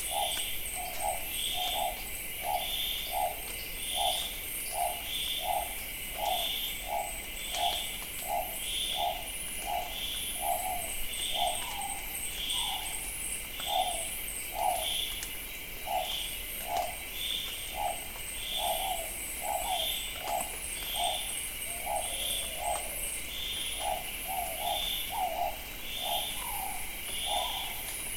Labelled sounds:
Papuan Boobook (Ninox theomacha)
- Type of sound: song